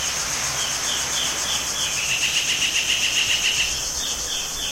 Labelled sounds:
Pied Triller (Lalage nigra)
- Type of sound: song
- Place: Mantanani Resort, Pulau Mantanani Besar, Sabah, Borneo, Malaysia
- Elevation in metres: 20
- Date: 2013-08-27 11:00